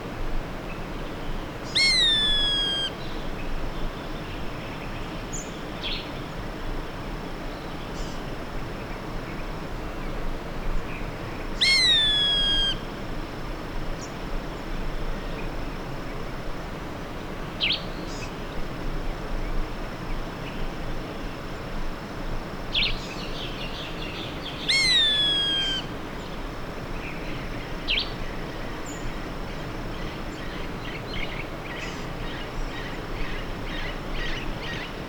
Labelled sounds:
Grey Hawk (Buteo plagiatus)
- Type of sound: call
- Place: Cayo; Mountain Pine Ridge Forest Reserve, San Miguel Line, Belize
- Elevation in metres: 410
- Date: 2016-05-12 06:00
- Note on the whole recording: Perched on exposed dead snag. Same individual as XC319084. Field Number: BZ2016 JRS 071